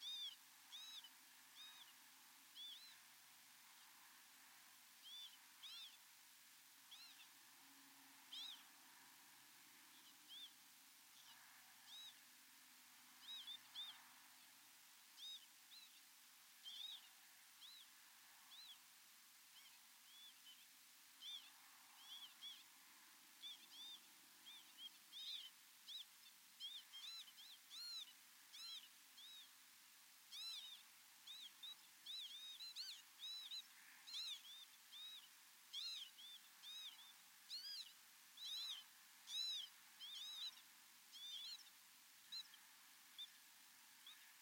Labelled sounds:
Northern Lapwing (Vanellus vanellus)
- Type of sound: alarm call